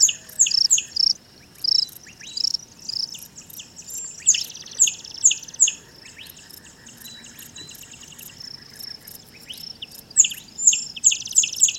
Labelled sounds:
Rufous-winged Sparrow (Peucaea carpalis)
- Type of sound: song
- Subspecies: carpalis
- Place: Tubac, Santa Cruz County, Arizona, United States
- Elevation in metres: 1300
- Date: 2019-07-27 13:05